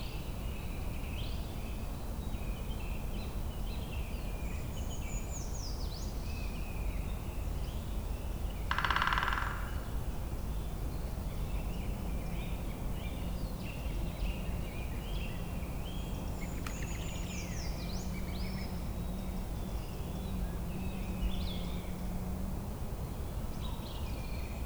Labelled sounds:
Great Spotted Woodpecker (Dendrocopos major)